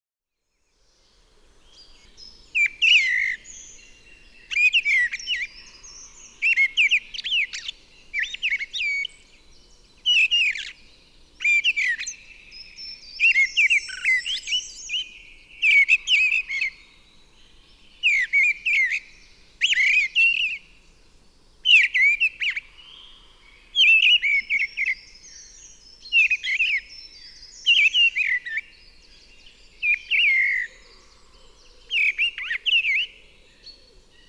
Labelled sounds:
Mistle Thrush (Turdus viscivorus)
- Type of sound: song
- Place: Bierbeek, Vlaams-Brabant, Vlaanderen, Belgium
- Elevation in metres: 110
- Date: 2021-02-21 08:00